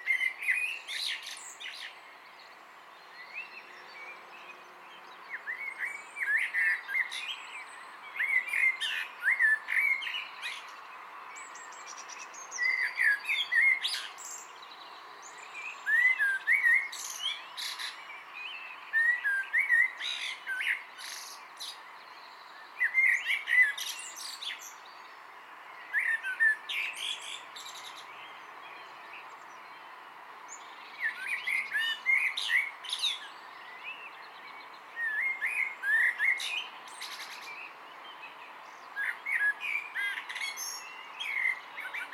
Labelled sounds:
Common Blackbird (Turdus merula)
- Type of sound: song